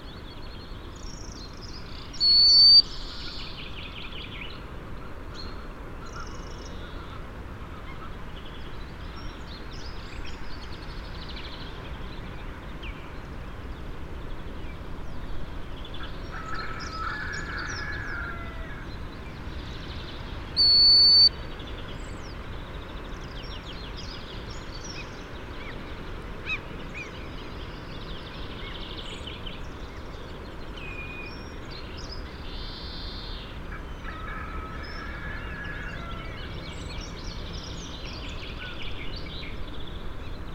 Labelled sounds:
Common Sandpiper (Actitis hypoleucos)